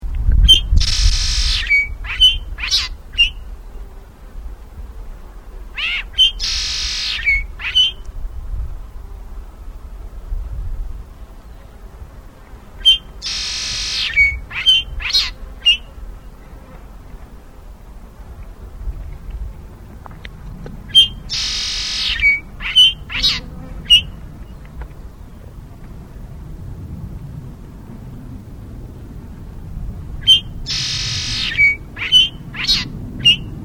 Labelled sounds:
Mourning Sierra Finch (Rhopospina fruticeti)
- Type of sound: song
- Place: Calama, Chile
- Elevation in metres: 2250
- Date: 1997-11-22 15:03
- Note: After playback. At 3020 m, somewhere near Calama